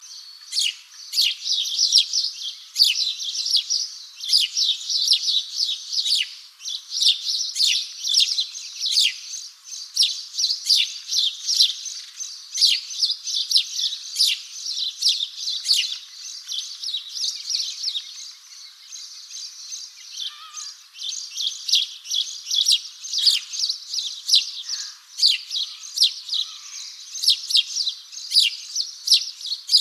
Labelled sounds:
Spanish Sparrow (Passer hispaniolensis)
- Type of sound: call, song
- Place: Cabras (near Funtana Meiga), Provincia di Oristano, Sardegna, Italy
- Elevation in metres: 20
- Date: 2017-05-14 10:00